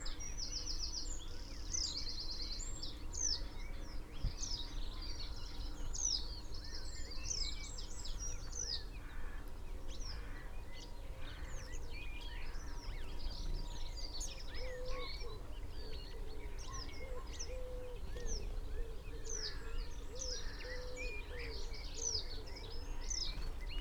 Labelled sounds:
Western Yellow Wagtail (Motacilla flava)